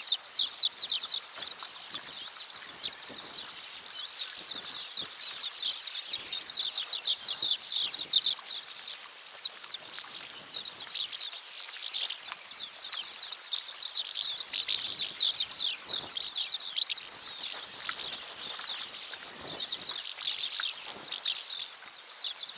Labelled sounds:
Common House Martin (Delichon urbicum)